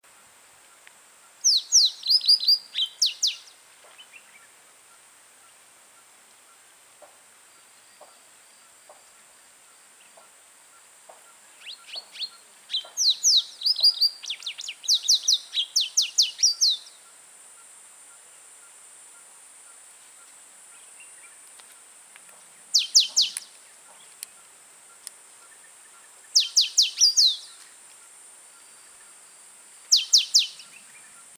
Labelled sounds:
African Pied Wagtail (Motacilla aguimp)
- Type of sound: song
- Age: adult
- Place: Watamu, Turtle Bay, Coastal Bush and gardens, Kenya
- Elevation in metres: 10
- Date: 2020-02-25 10:20